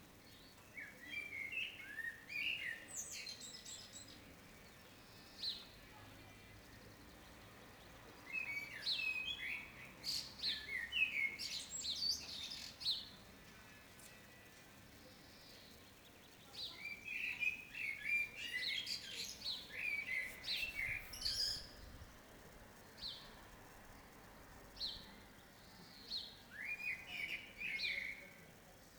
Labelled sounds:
Common Blackbird (Turdus merula)
- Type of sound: song
- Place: Villa Reatina, Rieti, Provincia di Rieti, Lazio, Italy
- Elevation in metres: 420
- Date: 2020-05-01 19:00